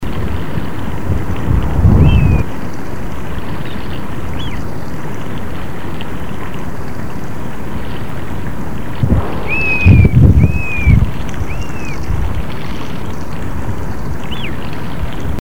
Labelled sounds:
Diademed Sandpiper-Plover (Phegornis mitchellii)
- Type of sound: alarm call, song
- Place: Rio El Penion-La Rioja, Argentina
- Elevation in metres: 3850
- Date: 2009-02-08 18:30